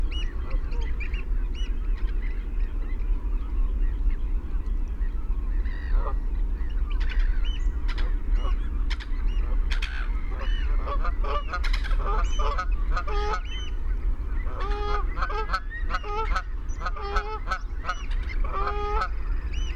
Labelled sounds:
Canada Goose (Branta canadensis)
- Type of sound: call
- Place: Suffolk Coastal District (near Gedgrave), Suffolk, England, United Kingdom
- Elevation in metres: 0
- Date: 2002-03-29
- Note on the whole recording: Canada goose soundscape ... Belpers Lagoon ... RSPB Havergate Island ... some ear rattling background noise ... recorded early morning ... time edited